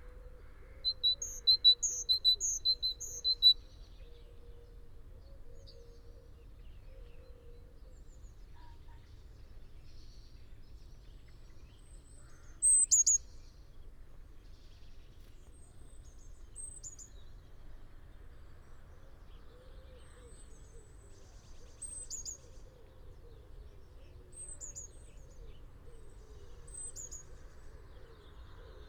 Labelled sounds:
Great Tit (Parus major)
- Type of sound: call